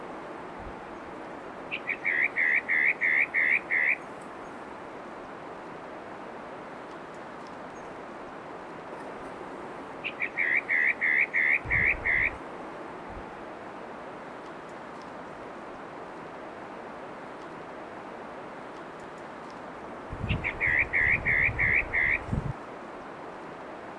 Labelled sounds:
Spot-breasted Parrotbill (Paradoxornis guttaticollis)
- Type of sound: call, song
- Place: Walong area (below Helmet Top), India
- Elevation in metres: 2200
- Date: 2019-11-15 16:17